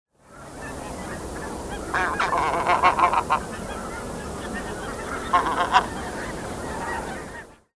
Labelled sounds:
Snow Goose (Anser caerulescens)
- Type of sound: flight call
- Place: Vendel Road, Salton Sea NWR, Brawley, Imperial County, California, United States
- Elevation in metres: -70
- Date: 2017-12-30 14:44
- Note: three in flight nearby